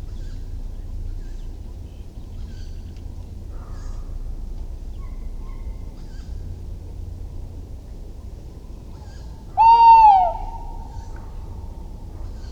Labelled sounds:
Tawny Owl (Strix aluco)